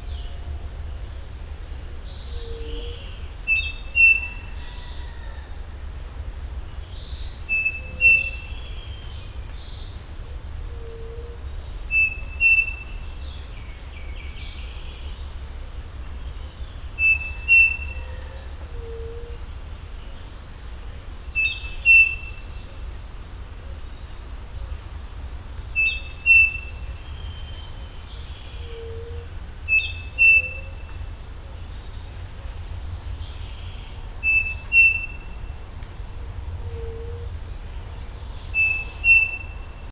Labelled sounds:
Striped Cuckoo (Tapera naevia)
- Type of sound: song